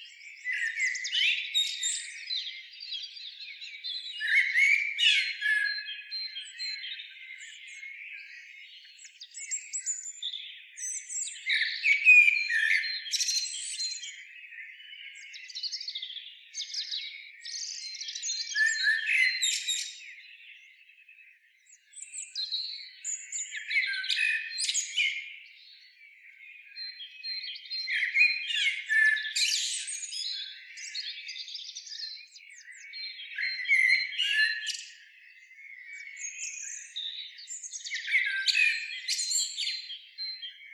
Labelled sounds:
Common Blackbird (Turdus merula)
- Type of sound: song